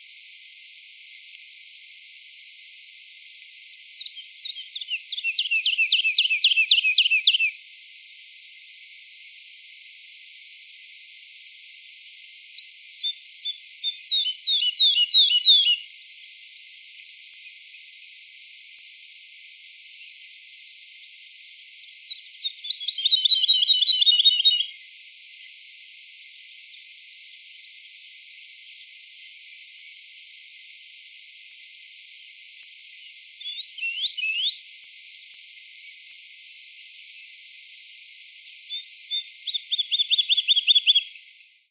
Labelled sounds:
Woodlark (Lullula arborea)
- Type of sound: song